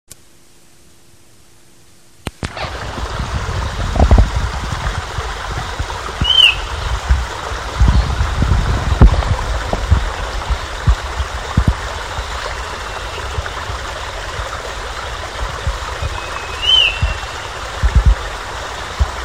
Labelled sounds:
Ochre-fronted Antpitta (Grallaricula ochraceifrons)
- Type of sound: song
- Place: ACP Abra Patricia-Alto Nieva, San Martín, Peru
- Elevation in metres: 2000